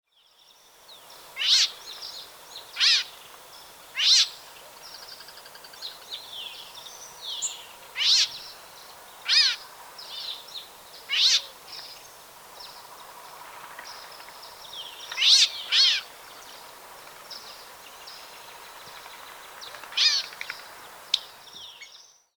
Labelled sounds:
Mourning Sierra Finch (Rhopospina fruticeti)
- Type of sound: call
- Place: Cabanaconde, Caylloma, Arequipa, Peru
- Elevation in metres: 3300
- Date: 2016-12-13